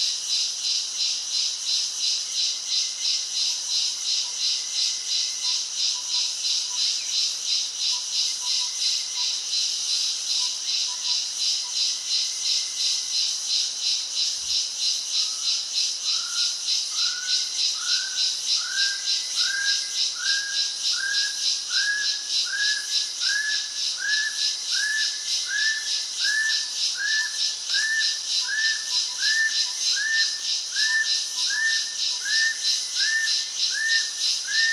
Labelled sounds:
Malayan Partridge (Arborophila campbelli)
- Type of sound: song